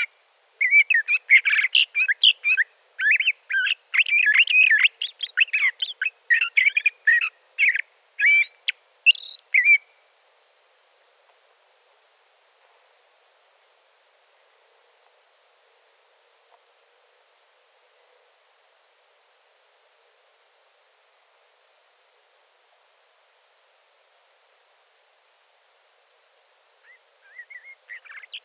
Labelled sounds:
LeConte's Thrasher (Toxostoma lecontei)
- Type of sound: song